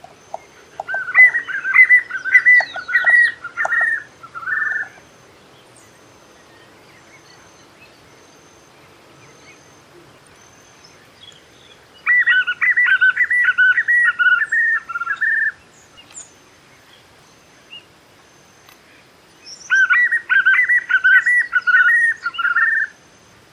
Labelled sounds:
White-eared Puffbird (Nystalus chacuru)
- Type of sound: song
- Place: Aparecida de Goiânia, Goiás - Serra das areias, Brazil
- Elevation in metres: 1000
- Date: 2020-12-19 8:35